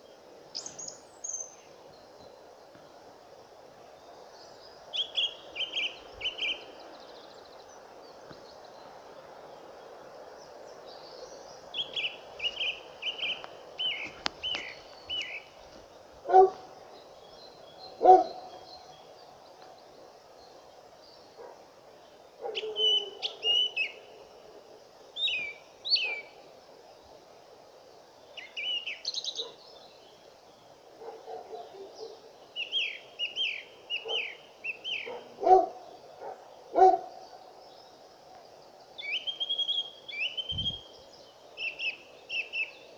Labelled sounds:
Song Thrush (Turdus philomelos)
- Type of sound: song